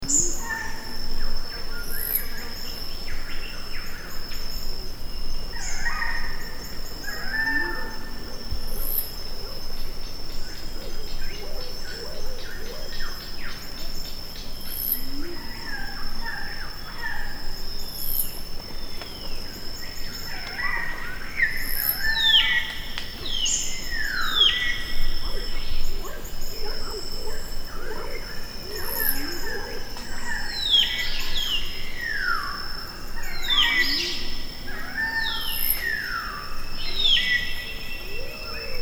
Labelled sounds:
Melanesian Megapode (Megapodius eremita)
- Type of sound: call, song
- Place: Mt Austen, Guadalcanal, Solomon Islands
- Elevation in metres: 320
- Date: 2015-09-20 06:49